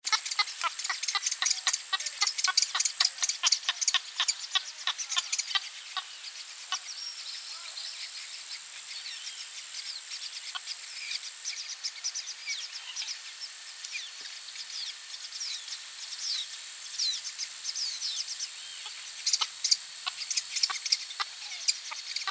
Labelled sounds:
Purple Gallinule (Porphyrio martinica)
- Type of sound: begging call, call
- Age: juvenile
- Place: Reserva Ecológica de Guapi Açu (REGUA), RJ, Brazil
- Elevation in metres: 30
- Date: 2017-10-05 11:30
- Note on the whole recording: Adult calling first at the beginning of the recording, soft clucks. Other high pitched chips in the background are juveniles (all brown and about 1/2 adult size) following adult and begging. About 20ft away on wetland edge in weedy vegetation